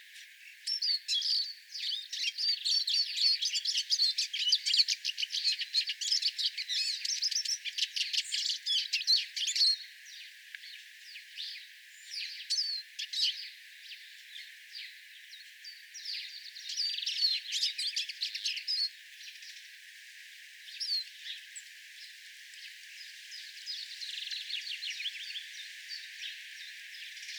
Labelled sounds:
Eurasian Siskin (Spinus spinus)
- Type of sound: song